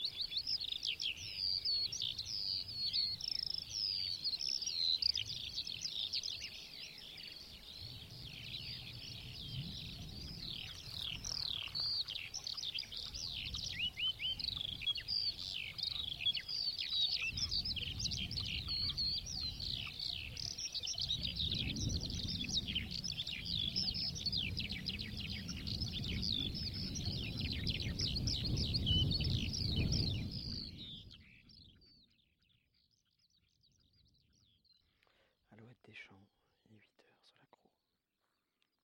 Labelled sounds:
Eurasian Skylark (Alauda arvensis)
- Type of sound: song
- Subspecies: arvensis
- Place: Réserve Naturelle des Coussouls de Crau, Saint Martin de Crau, Provence, France
- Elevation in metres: 20
- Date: 2017-06-01 20:00